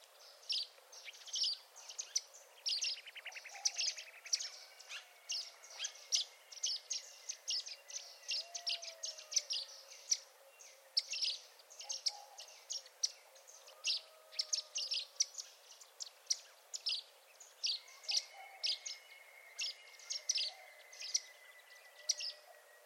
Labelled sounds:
Indian Silverbill (Euodice malabarica)
- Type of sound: call
- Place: Siyana, Jalore, Rajasthan, India
- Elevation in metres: 180
- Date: 2019-01-03 08:30